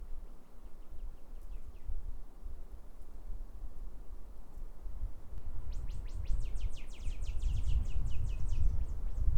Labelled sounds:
Tit-like Dacnis (Xenodacnis parina)
- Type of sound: song
- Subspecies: petersi
- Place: Carhuaz, Áncash, Peru
- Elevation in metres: 4300
- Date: 2016-07-09 11:00
- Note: En bosque mixto (Polylepis weberbaueri, P. sericea y Gynoxys sp.) Arboles de larga data y de gran tamaño, se contabilizaron alrededor de 15 individuos, vocalizando desde la parte más alta del dosel, que corresponde a 15 metros de altura aproximadamente. Se observaron individuos adultos (Hembras y macho) y juveniles, lo que forrajeaban en la sección media baja del dosel. Grabación reducida, solo recortada del inicio y del final